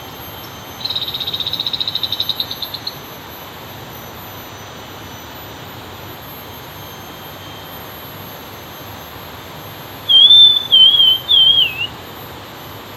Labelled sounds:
Grey-headed Babbler (Stachyris poliocephala)
- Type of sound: song
- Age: adult
- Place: Peninsular Malaysia, Negeri Perak, Malaysia
- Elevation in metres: 120
- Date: 2020-09-17 09:00
- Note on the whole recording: These babblers are ‘undergrowth specialists’ and I had only glimpses. I head many calls and recorded some. The song comes in a number of variations - comprising 3 or 4 notes, lasting 2.5-3 seconds, and is repeated 7-10 seconds apart. There is also a ‘high-pitched rattle’ (Wells) call of varying lengths – one example had 27 notes in 2.1 seconds. The call recording has a wider variation in song and calls